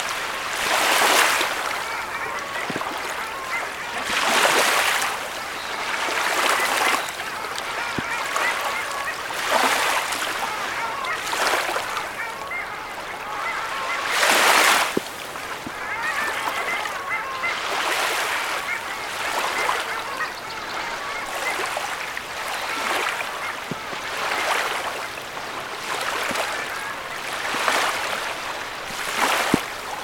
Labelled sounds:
Long-tailed Duck (Clangula hyemalis)
- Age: adult
- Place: eBird hotspot: Toronto--Cherry Beach / Clarke Beach Park, Canada
- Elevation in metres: 80
- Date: 2023-04-30 10:30
- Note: Recorded with my ZOOM H5 Handy Recorder and High Pass Filter applied with Audacity I spot the ducks about 20 meters from the beach and the very small waves makes a lot of noise